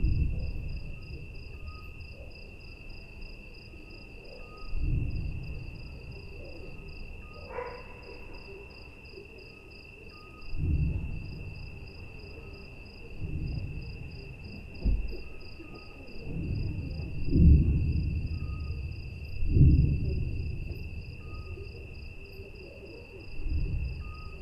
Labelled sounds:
Eurasian Scops Owl (Otus scops)
- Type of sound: song